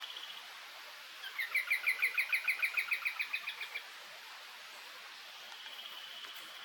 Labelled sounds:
Dusky Antbird (Cercomacroides tyrannina)
- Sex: male
- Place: Yopal, Casanare, Colombia
- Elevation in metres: 550
- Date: 2021-06-14 08:30
- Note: Hábitat: En matorral dentro de bosque muy denso App Grabadora integrada LGk61, a una distancia de 1.5m aprox